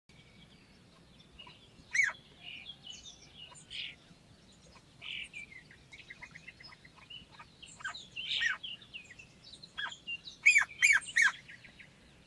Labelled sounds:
European Green Woodpecker (Picus viridis)
- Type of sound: call
- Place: Oder-Spree (near Storkow (Mark)), Brandenburg, Germany
- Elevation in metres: 40
- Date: 2018-06-02 05:57